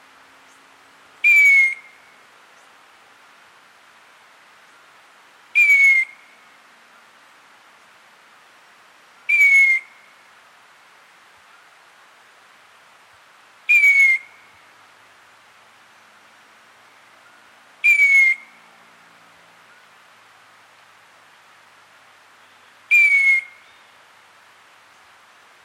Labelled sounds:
Rufous-faced Antpitta (Grallaria erythrotis)
- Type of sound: call